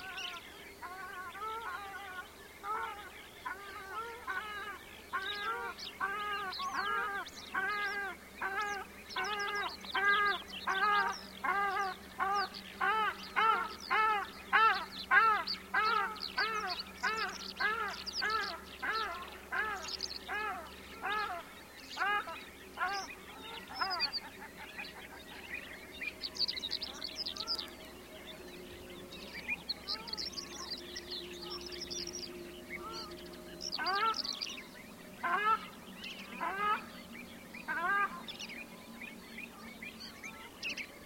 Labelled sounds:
Ruddy Shelduck (Tadorna ferruginea)
- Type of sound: call